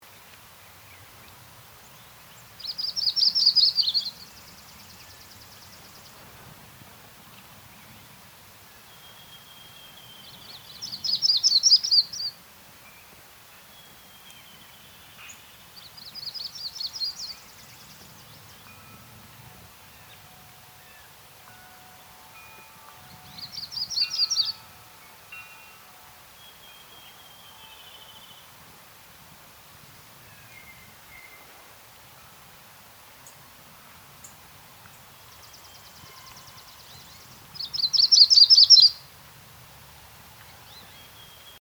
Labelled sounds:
Myrtle Warbler (Setophaga coronata)
- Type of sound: song
- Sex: male
- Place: Tama (near Burlington), Des Moines, Iowa, United States
- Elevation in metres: 220
- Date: 2019-04-09 12:30
- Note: About 40ft away in deciduous woodland